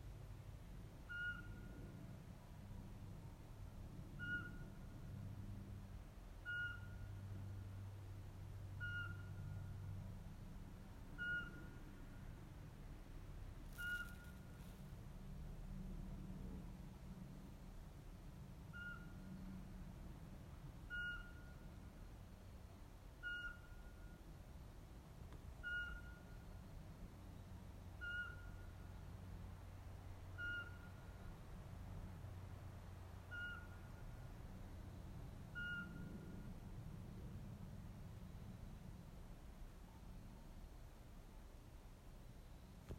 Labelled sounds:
Eurasian Pygmy Owl (Glaucidium passerinum)
- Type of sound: song